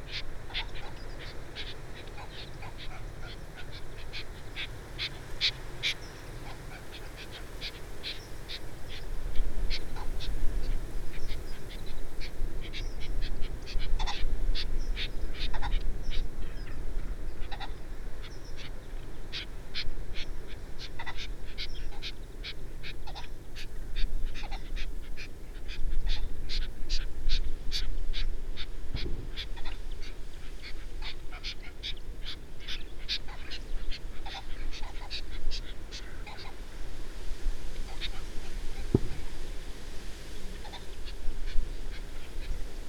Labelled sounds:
Red-legged Partridge (Alectoris rufa)
- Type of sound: call